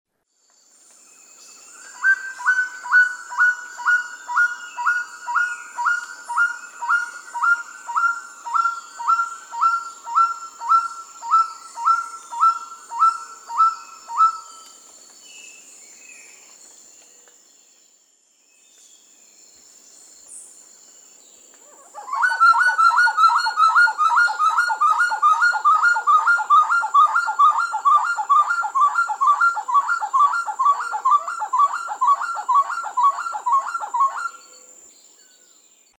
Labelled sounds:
Rufous-fronted Wood Quail (Odontophorus erythrops)
- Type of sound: duet, song
- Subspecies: parambae
- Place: Esmeraldas: Playa de Oro, village and vicinity, Río Santiago, Ecuador
- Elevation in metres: 70
- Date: 1997-03-12
- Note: Moore et al. 2013: Bird Sounds of Ecuador DVD Interval greatly shortened